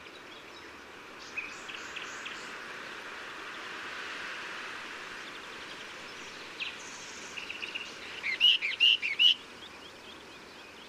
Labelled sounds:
Western Orphean Warbler (Curruca hortensis)
- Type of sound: song